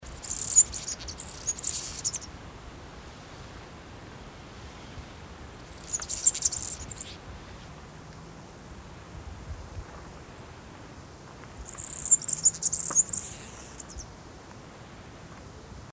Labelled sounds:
Slaty Finch (Haplospiza rustica)
- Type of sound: song
- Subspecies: rustica
- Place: Zamora-Chinchipe: camp on Ventanilla-Christopher Parson trail, Reserva Tapichalaca, Ecuador
- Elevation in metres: 2750
- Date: 2005-09-01 05:50
- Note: Perhaps 2 different birds. Recorded at 05:50 and 10:00 hrs. Chusquea bamboo in upper montane forest